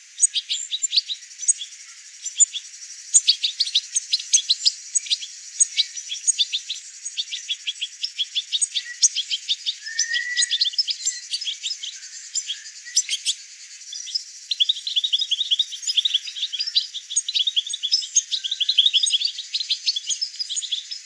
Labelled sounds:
European Goldfinch (Carduelis carduelis)
- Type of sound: begging call, call
- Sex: female, male
- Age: juvenile
- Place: Isola del Giglio, Provincia di Grosseto, Toscana, Italy
- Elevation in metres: 40
- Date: 2013-06-25 11:00